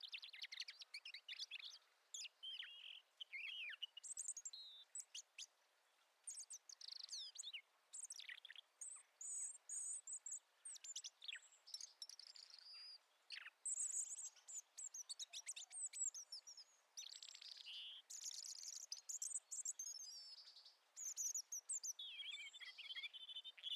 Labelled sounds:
European Robin (Erithacus rubecula)